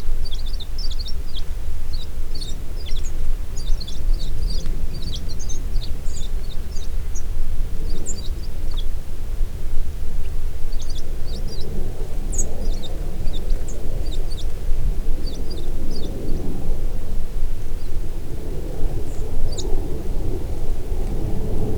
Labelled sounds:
American Tree Sparrow (Spizelloides arborea)
- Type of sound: call